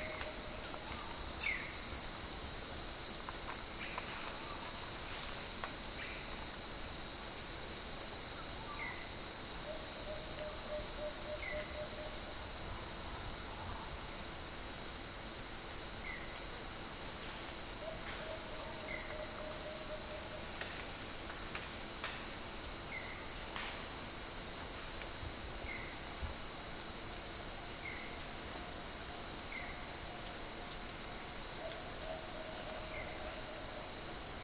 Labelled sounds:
White-eared Brown Dove (Phapitreron leucotis)
- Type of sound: song